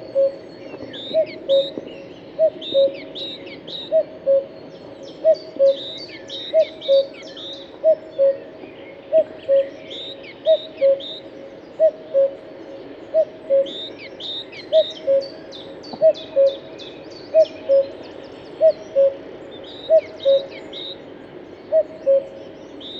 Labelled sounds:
Common Cuckoo (Cuculus canorus)
- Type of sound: song